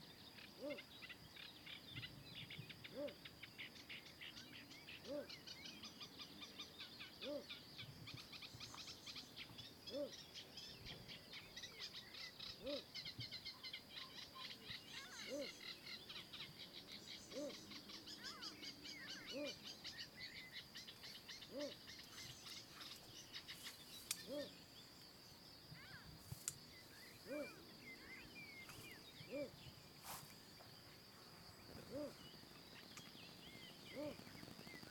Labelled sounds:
Little Bittern (Ixobrychus minutus)
- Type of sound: song
- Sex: male
- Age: adult
- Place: Base de Loisirs de la Monnerie (near La Flèche), Sarthe, Pays de la Loire, France
- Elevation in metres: 30
- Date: 2020-05-21 09:30